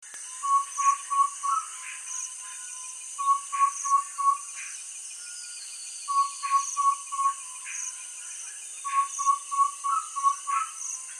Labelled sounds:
White-spotted Flufftail (Sarothrura pulchra)
- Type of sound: song
- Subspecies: pulchra
- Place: Aboabo, Ghana
- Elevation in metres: 100
- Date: 2010-04-10